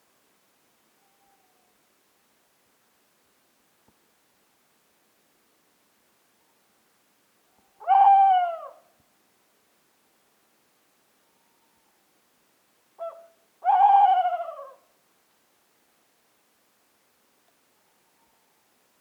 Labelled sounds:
Tawny Owl (Strix aluco)
- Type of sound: song